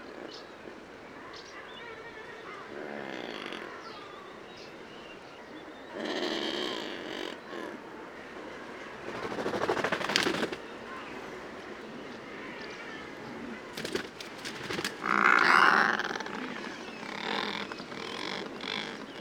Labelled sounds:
Razorbill (Alca torda)
- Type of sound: call